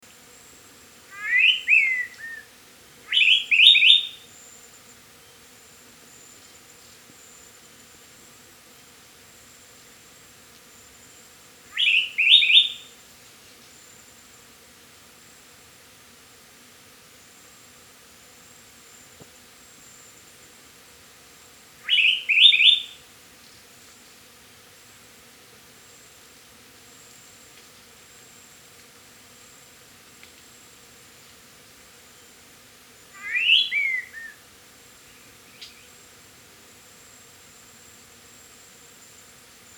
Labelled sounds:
Helmeted Manakin (Antilophia galeata)
- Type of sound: song
- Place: Chapada Diamantina. Pai Inácio/Lençois trail, Brazil
- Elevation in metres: 750
- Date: 2020-02-28 16:30